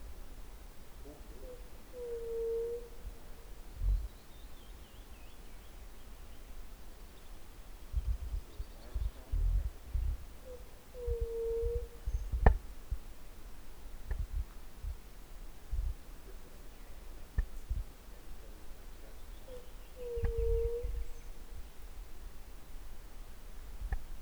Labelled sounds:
White-tipped Dove (Leptotila verreauxi)
- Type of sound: song